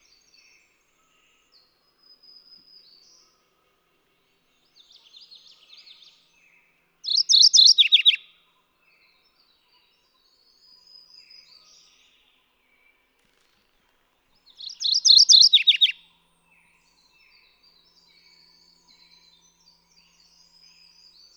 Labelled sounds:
Mourning Warbler (Geothlypis philadelphia)
- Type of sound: song